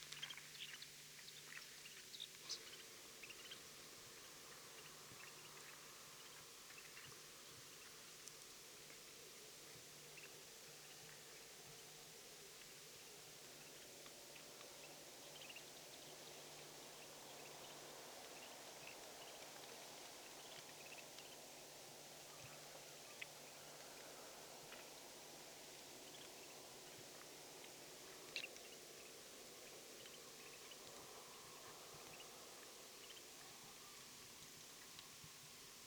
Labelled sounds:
Snow Bunting (Plectrophenax nivalis)
- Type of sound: flight call, rolled call
- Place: Arrondissement de Carpentras (near Bédoin), Vaucluse, Provence-Alpes-Côte d'Azur, France
- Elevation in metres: 1800
- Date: 2021-11-20 09:00